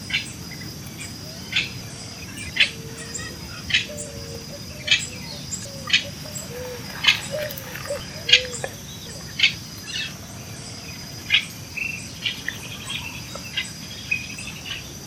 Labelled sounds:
Ringed Kingfisher (Megaceryle torquata)
- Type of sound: flight call
- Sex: male
- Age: adult
- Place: Reserva do Setor Sítio de Recreio Caraíbas-Goiânia, Goiás, Brazil
- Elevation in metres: 750
- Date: 2022-04-01 7:38